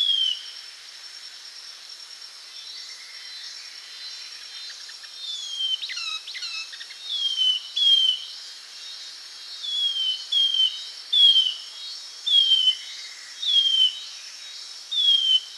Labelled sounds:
Alagoas Antwren (Myrmotherula snowi)